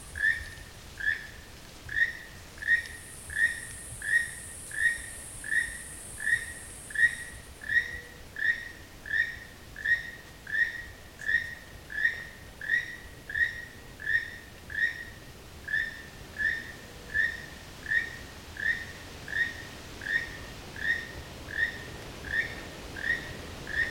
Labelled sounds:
Keel-billed Toucan (Ramphastos sulfuratus)
- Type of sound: song